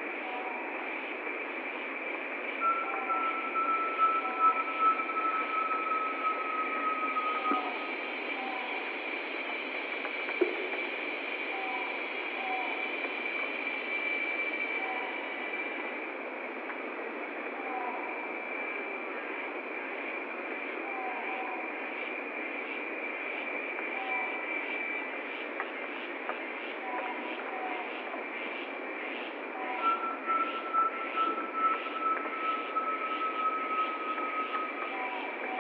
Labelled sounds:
Rusty-belted Tapaculo (Liosceles thoracicus)
- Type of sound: song
- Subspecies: dugandi
- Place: BR-425 south of Abunã, RO, Brazil
- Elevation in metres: 110
- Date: 2006-08-05 09:55
- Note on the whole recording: Not seen, singing in terra firme with palm-dominated middle storey